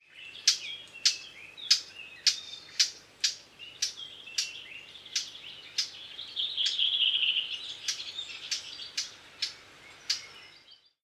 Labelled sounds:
Eurasian Blackcap (Sylvia atricapilla)
- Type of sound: call
- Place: Holmö by, Västerbottens län, Sweden
- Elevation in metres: 10
- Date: 2021-06-24 05:30